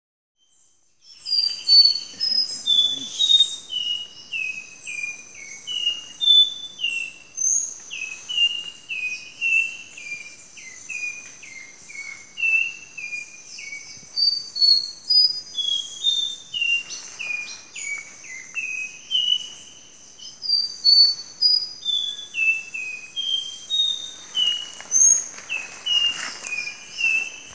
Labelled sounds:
Northern Nightingale-Wren (Microcerculus philomela)
- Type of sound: song
- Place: La Fortuna, San Carlos, Alajuela Province, Costa Rica
- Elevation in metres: 700
- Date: 2016-09-12 08:30